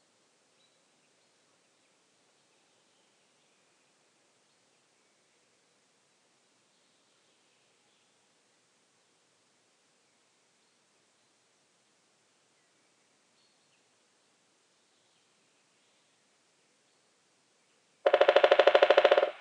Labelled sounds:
Eurasian Three-toed Woodpecker (Picoides tridactylus)
- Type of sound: drumming